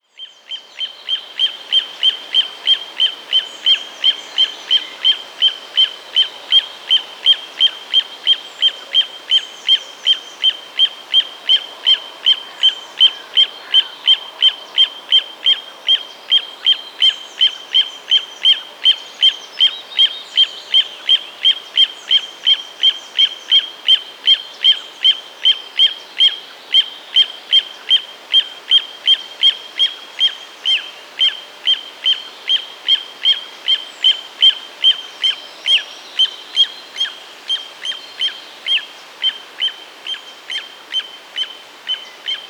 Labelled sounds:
Little Ringed Plover (Charadrius dubius)
- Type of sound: alarm call
- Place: Fastholma, Vanhankaupunginlahti, Helsinki, Uusimaa, Finland
- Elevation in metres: 10
- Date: 2020-06-20 05:30
- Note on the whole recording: Painfully insistent!